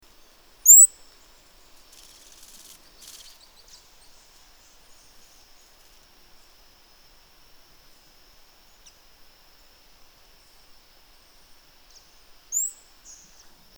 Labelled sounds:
Orange-breasted Fruiteater (Pipreola jucunda)
- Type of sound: call
- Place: RNA Las Tangaras, Choco, Colombia
- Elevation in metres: 1800
- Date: 2011-06-24 11:30
- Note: natural vocalization; calls from a male bird near a female on a nest